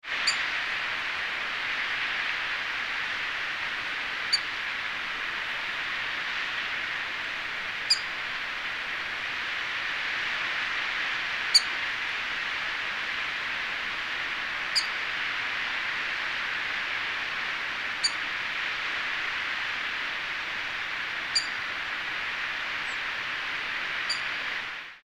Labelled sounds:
Golden Grosbeak (Pheucticus chrysogaster)
- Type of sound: call
- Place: Llahuar Lodge, Colca Canyon, Peru
- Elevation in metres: 2100
- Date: 2016-12-10